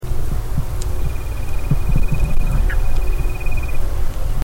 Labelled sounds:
Lesser Nothura (Nothura minor)
- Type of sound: song
- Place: Margem da via-férrea de Leopoldo de Bulhões (Lixão da cidade) Leopoldo de Bulhões, Goiás., Brazil
- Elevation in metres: 1
- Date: 2009-07-12 09:30
- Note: Área da nascente do Rio dos Bois - PRoximo a um Lixão(local imundo)